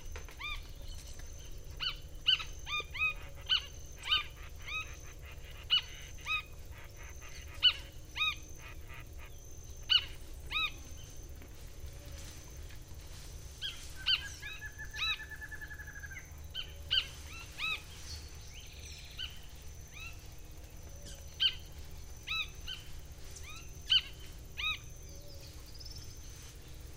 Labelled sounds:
Plain-crowned Spinetail (Synallaxis gujanensis)
- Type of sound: song